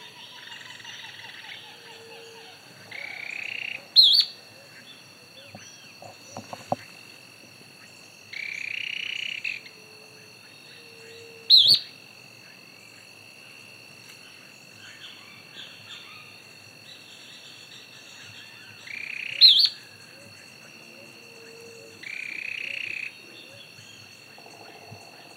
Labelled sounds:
Yellow Tyrannulet (Capsiempis flaveola)